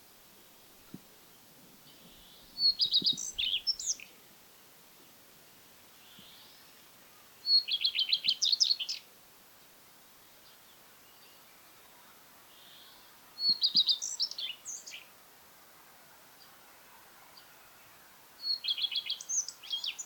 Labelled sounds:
Common Redstart (Phoenicurus phoenicurus)
- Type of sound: song